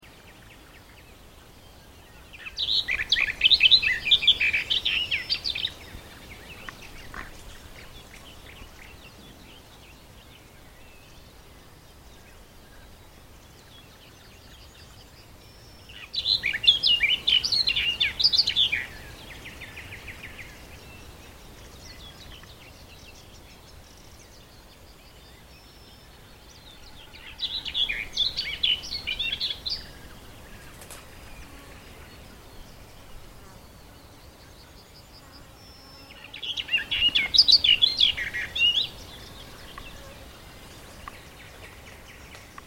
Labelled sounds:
Barred Warbler (Curruca nisoria)
- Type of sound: song
- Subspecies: nisoria
- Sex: male
- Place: Gmina Leszno (near Korfowe), warszawski zachodni, mazowieckie, Poland
- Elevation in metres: 80
- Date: 2016-05-27 08:30
- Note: Willow bushes in the meadow